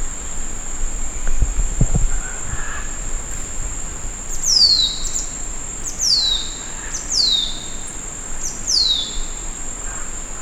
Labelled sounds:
White-throated Shrike-Tanager (Lanio leucothorax)
- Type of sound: song